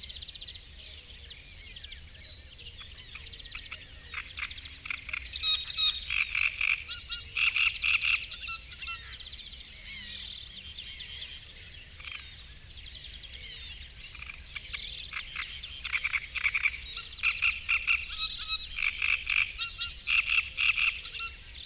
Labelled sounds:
Marsh Frog (Pelophylax ridibundus)
- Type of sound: advertisement call